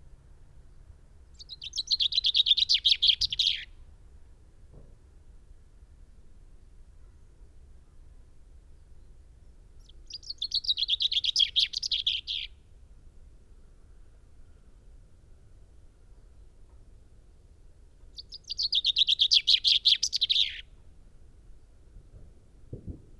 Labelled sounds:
Common Chaffinch (Fringilla coelebs)
- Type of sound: song